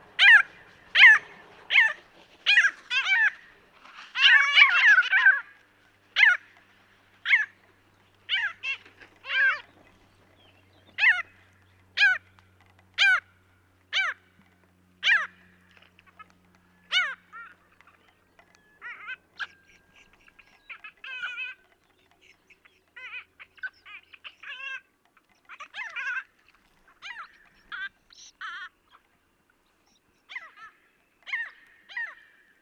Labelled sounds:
Parasitic Jaeger (Stercorarius parasiticus)
- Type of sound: call